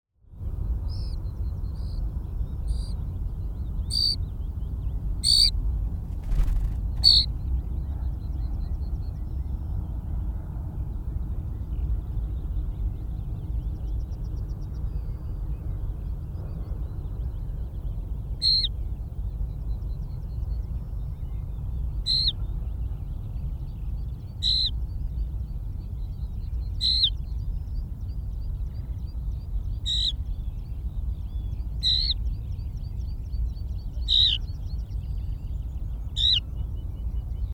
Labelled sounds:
Eurasian Skylark (Alauda arvensis)
- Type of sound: alarm call, flight call
- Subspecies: arvensis
- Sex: male
- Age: adult
- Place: Ostrołęka County, Masovian Voivodeship, Poland
- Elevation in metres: 90
- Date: 2020-04-20 05:30